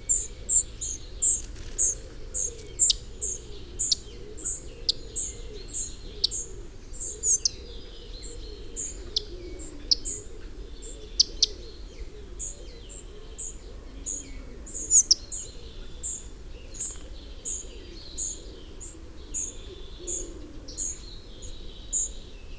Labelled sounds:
Spotted Flycatcher (Muscicapa striata)
- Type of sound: call